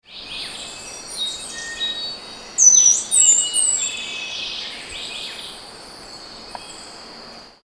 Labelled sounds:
Spot-crowned Woodcreeper (Lepidocolaptes affinis)
- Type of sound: call, song
- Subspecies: affinis
- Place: Cusuco National Park, Honduras
- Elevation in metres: 1331
- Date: 2015-07-18 07:10
- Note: Original cut was 5+ mins but only called once throughout this period. From cleared area, Cortecito camp (CO1_SS3)